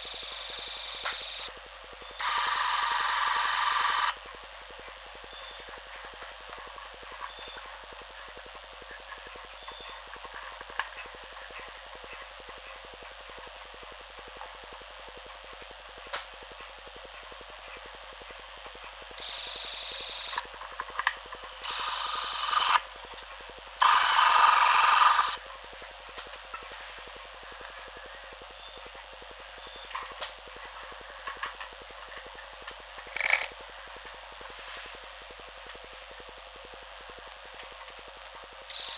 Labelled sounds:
Ferdinand's Bush-cricket (Rhacocleis ferdinandi)
- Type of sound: calling song